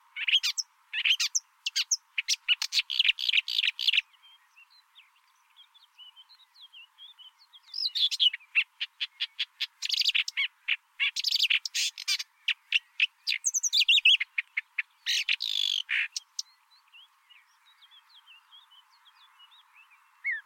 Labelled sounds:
Marsh Warbler (Acrocephalus palustris)
- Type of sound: song